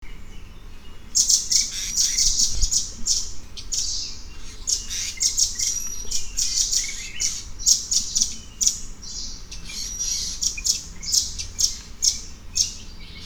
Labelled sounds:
Velvet-fronted Nuthatch (Sitta frontalis)
- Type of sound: call
- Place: Sancordem VP (near Sancordem), South Goa, Goa, India
- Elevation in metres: 60
- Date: 2013-11-26 08:25